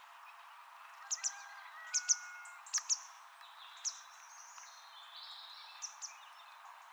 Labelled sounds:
Grey Wagtail (Motacilla cinerea)
- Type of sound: flight call
- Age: adult
- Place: Marais de Mousterlin, France
- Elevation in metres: 10
- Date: 2023-12-15 09:30
- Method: in the hand
- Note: taking off